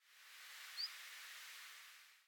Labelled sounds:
Black Redstart (Phoenicurus ochruros)
- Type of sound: nocturnal flight call
- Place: Bardanac (near Pessac), Gironde, Nouvelle-Aquitaine, France
- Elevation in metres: 30
- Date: 2022-08-19 02:30